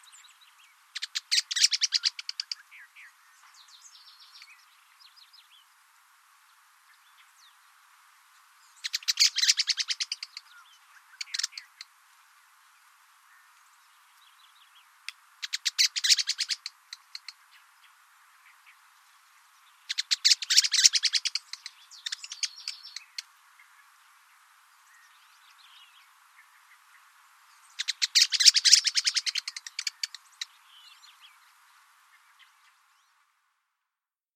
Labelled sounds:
Necklaced Spinetail (Synallaxis stictothorax)
- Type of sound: call
- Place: Ecuasal, Salinas, Santa Elena, Ecuador
- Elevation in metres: 0
- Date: 2015-01-23 08:30